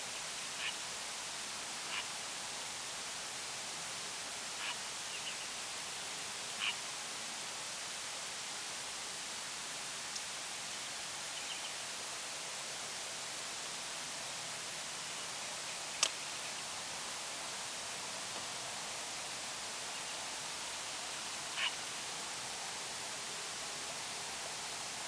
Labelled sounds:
Purple Heron (Ardea purpurea)
- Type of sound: flight call, nocturnal migration
- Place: Leucate, Aude, Languedoc-Roussillon, France
- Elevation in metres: 40
- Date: 2018-04-21 07:00